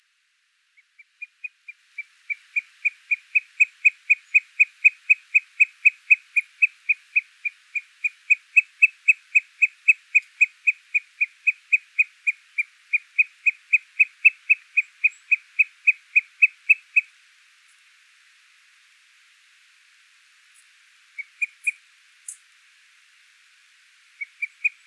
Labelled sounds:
Rufous-bellied Bush Tyrant (Myiotheretes fuscorufus)
- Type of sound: call
- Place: Corani pipeline road, Chapare, Cochabamba Department, Bolivia
- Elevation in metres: 3300
- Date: 2023-12-16 10:19